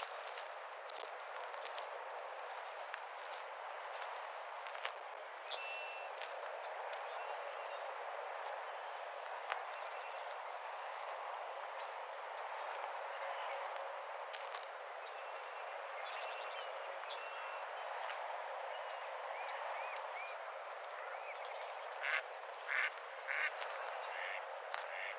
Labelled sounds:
American Black Duck (Anas rubripes)
- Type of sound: call